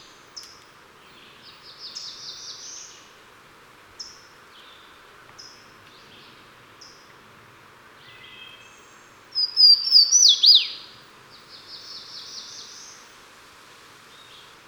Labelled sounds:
Swainson's Warbler (Limnothlypis swainsonii)
- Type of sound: song